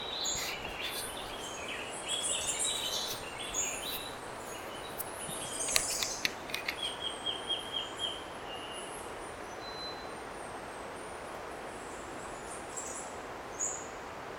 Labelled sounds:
Zeledon's Antbird (Percnostola zeledoni)
- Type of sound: song
- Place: Bosque de Paz Biological Reserve, Costa Rica
- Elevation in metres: 1500
- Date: 2019-03-11 08:00